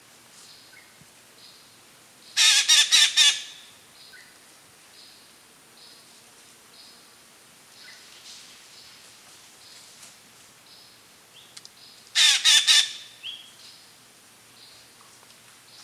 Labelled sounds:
San Blas Jay (Cyanocorax sanblasianus)
- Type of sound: call
- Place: Barranca el Choncho, Jalisco, Mexico
- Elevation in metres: 200
- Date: 2002-03-28 17:00
- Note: ID certainty 100%. (Archiv. tape 143 side B track 16 seq. A)